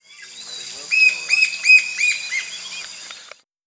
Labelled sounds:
Cream-colored Woodpecker (Celeus flavus)
- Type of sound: song
- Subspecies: flavus
- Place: Meerzorg, Meerzorg, Commewijne, Suriname
- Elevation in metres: 10
- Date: 2023-02-19 08:00